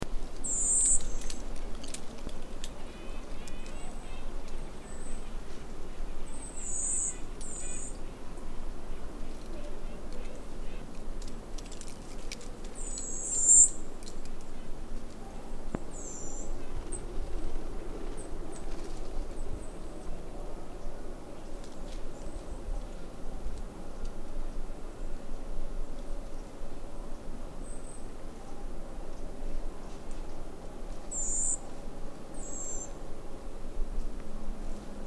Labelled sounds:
Spotted Towhee (Pipilo maculatus)
- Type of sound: call
- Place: Rocky Point Bird Observatory, Metchosin, Vancouver Island, BC, Canada
- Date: 2012-09-08 09:26
- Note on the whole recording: see recording notes for ad fem call Recorded on a Marantz PMD661 recorder using a Sennheiser ME66 microphone